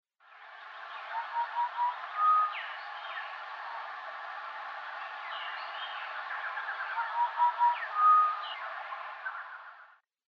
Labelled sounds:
Niceforo's Wren (Thryophilus nicefori)
- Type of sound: song
- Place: Barrio El Poblado (alrededores de San Gil), Vereda Buenos Aires, municipio San Gil, Santander, Colombia
- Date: 2000-03-07